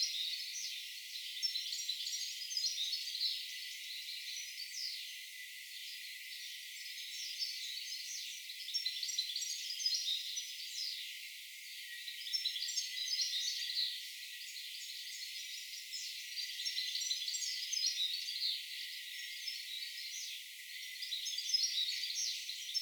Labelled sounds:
European Goldfinch (Carduelis carduelis)
- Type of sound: song